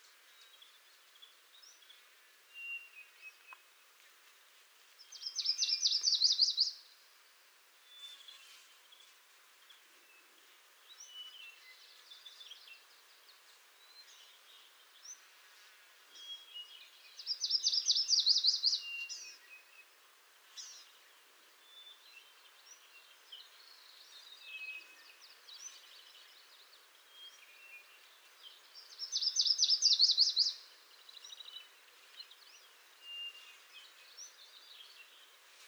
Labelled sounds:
Virginia's Warbler (Leiothlypis virginiae)
- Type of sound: song